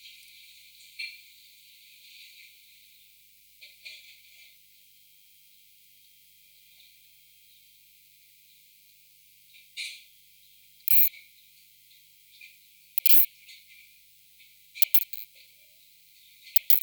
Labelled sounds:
Cyprian Plump Bush-cricket (Isophya mavromoustakisi)
- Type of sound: calling song